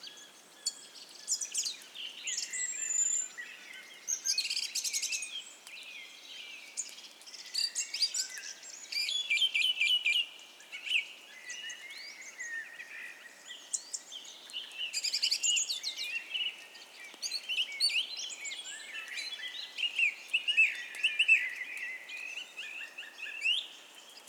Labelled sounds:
Song Thrush (Turdus philomelos)
- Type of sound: song